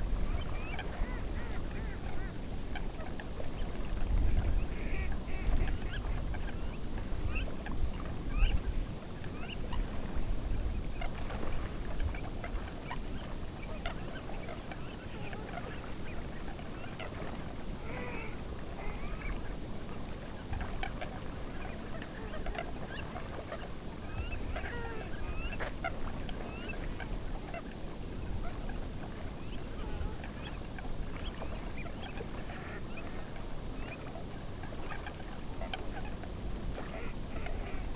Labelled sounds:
American Coot (Fulica americana)
- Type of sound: call